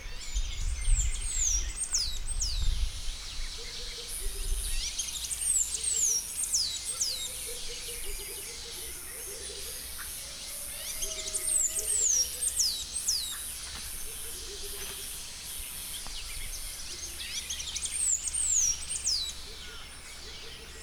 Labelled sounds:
Blue-grey Tanager (Thraupis episcopus)
- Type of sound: song
- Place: El Valle de Antón, Coclé Province, Panama
- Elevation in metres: 600
- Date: 2017-05-19 05:49
- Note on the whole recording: It was too dark (too early) to see the bird